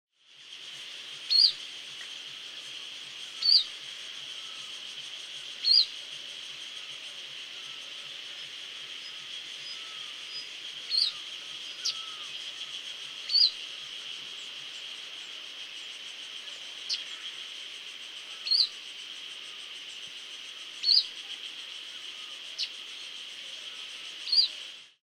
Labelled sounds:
Russet Sparrow (Passer cinnamomeus)
- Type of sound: call
- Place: Pangot, Uttarakhand, India
- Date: 2019-04-11 16:30